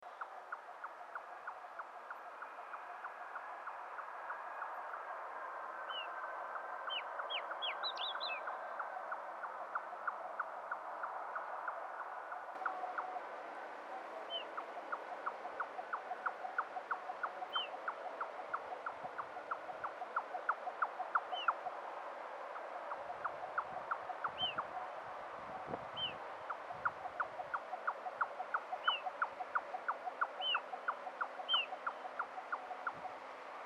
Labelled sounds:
Jungle Nightjar (Caprimulgus indicus)
- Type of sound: song
- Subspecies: indicus
- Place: Lockhart Gap, nr Munnar, India
- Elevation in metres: 1700
- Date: 2016-02-04 06:12